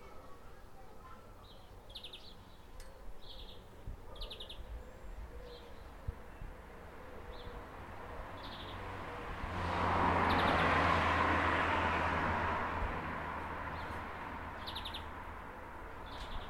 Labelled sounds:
European Greenfinch (Chloris chloris)
- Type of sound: call